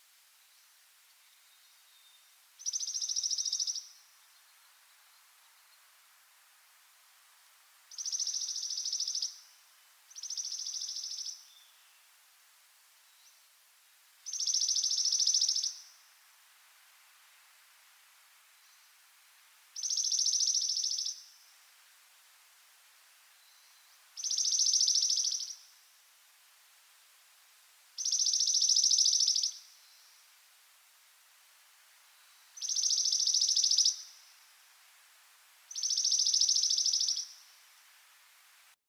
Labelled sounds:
Dark-eyed Junco (Junco hyemalis)
- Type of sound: song